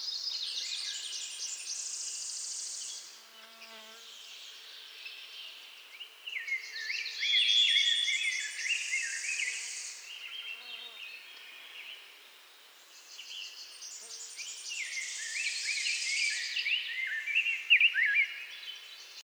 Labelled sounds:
Rose-breasted Grosbeak (Pheucticus ludovicianus)